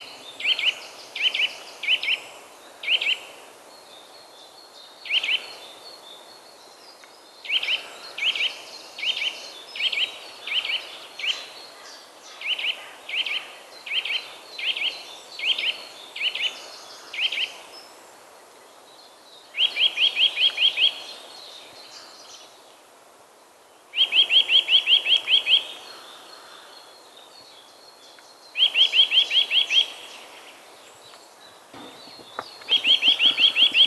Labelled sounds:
Eurasian Nuthatch (Sitta europaea)
- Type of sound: song
- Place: Siebentischwald, Augsburg, Bavarian Swabia, Bavaria, Germany
- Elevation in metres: 500
- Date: 2014-03-25 09:00